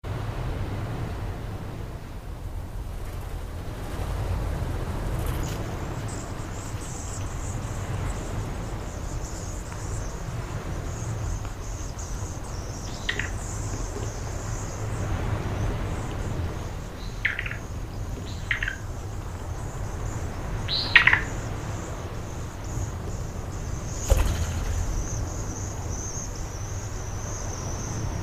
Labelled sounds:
White-rumped Swift (Apus caffer)
- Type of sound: begging call, call
- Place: zona de playa, algeciras, cádiz, andalucía, Spain
- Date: 2016-07-24